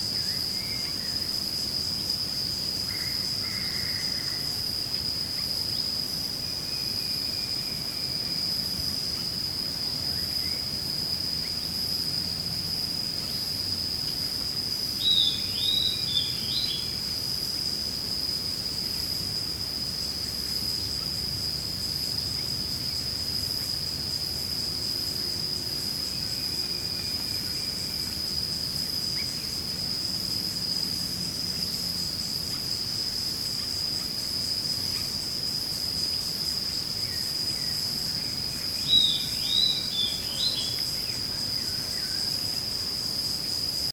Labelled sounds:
Southern Antpipit (Corythopis delalandi)
- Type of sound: song